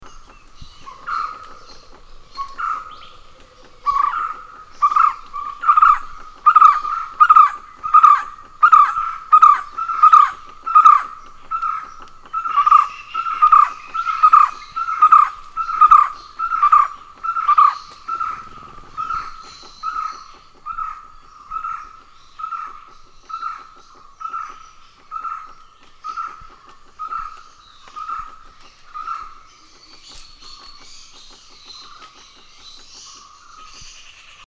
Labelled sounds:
White-cheeked Barbet (Psilopogon viridis)
- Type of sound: song
- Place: Thattekad Bird Sanctuary nr Periyar River, Ernakulam, Kerala, India
- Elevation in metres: 60
- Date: 2016-02-02 08:40